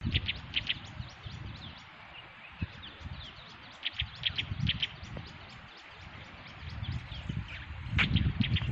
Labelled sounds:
Grey-backed Camaroptera (Camaroptera brevicaudata)
- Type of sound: call
- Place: Mandegee farm, oloitoktok, Kenya
- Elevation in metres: 1500
- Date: 2020-11-15 12:05
- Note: bird heard in higher branches of a thorny tree